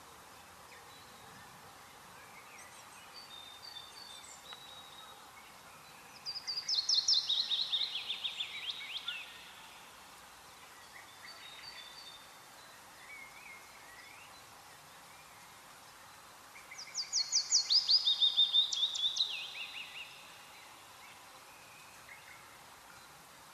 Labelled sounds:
Willow Warbler (Phylloscopus trochilus)
- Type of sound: song